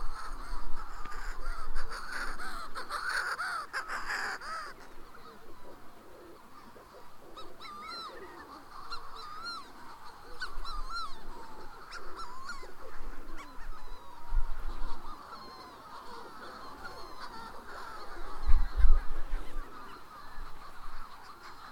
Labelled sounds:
Manx Shearwater (Puffinus puffinus)